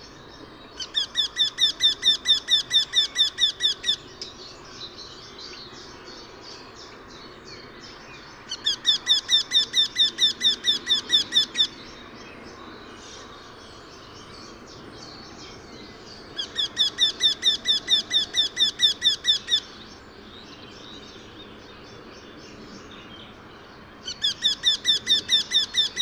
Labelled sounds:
Eurasian Wryneck (Jynx torquilla)
- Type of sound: song